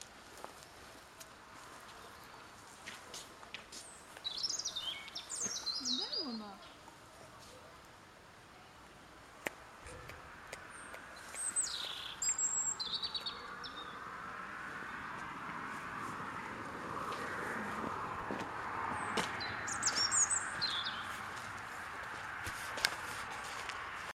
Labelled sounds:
European Robin (Erithacus rubecula)
- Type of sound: song